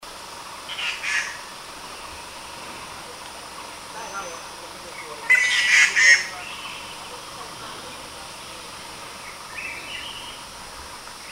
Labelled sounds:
Grey Treepie (Dendrocitta formosae)
- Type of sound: call
- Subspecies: assimilis
- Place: Kaeng Krachan National Park, KM 26-29, Phetchaburi, Thailand
- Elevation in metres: 750
- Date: 2012-01-25
- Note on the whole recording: A pair calling back and forth up slope from us